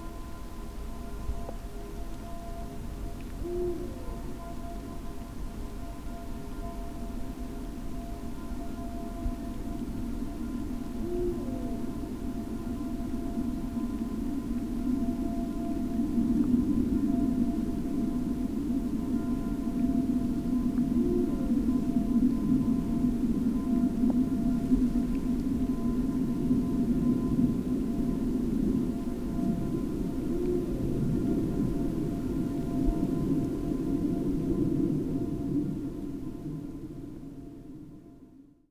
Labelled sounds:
Eurasian Eagle-Owl (Bubo bubo)
- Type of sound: song